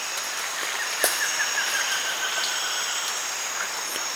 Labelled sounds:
Scarlet-rumped Trogon (Harpactes duvaucelii)
- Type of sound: song
- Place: Sabah; Danum Valley Conservation Area, Malaysia
- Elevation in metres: 550
- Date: 2018-02-25 09:00